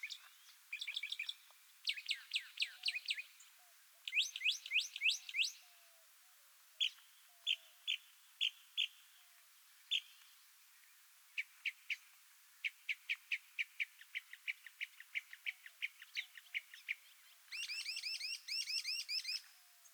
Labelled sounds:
Northern Mockingbird (Mimus polyglottos)
- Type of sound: song
- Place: Paredones, Ahome, Sinaloa, Mexico
- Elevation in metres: 0
- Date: 2020-03-15 08:30